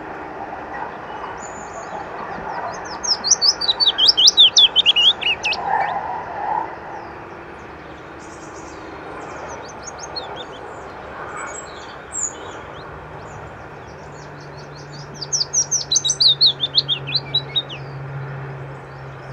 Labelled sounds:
Willow Warbler (Phylloscopus trochilus)
- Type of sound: song